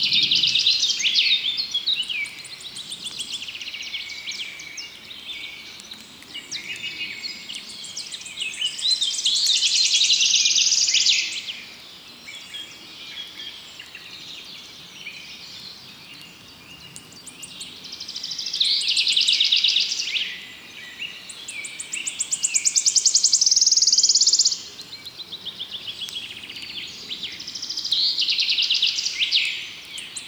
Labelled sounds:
Wood Warbler (Phylloscopus sibilatrix)
- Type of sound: song